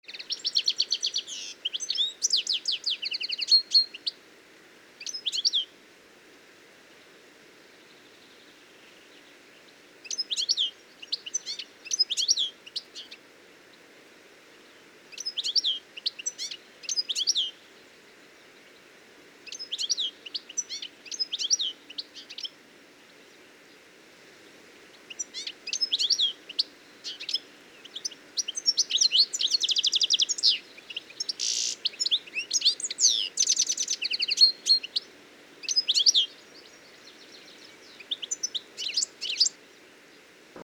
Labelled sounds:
European Goldfinch (Carduelis carduelis)
- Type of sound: song
- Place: Sandvik, Degerhamn Öland, Sweden
- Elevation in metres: 0
- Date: 2011-05-20 20:22